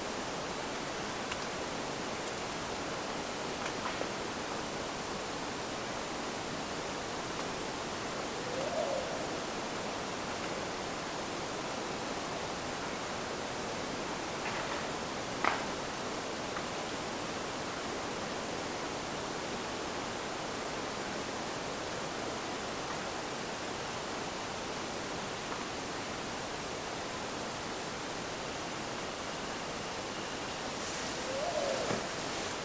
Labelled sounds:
African Wood Owl (Strix woodfordii)
- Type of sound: call